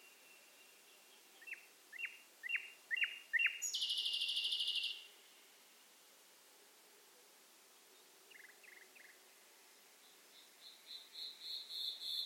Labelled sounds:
Common Nightingale (Luscinia megarhynchos)
- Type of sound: song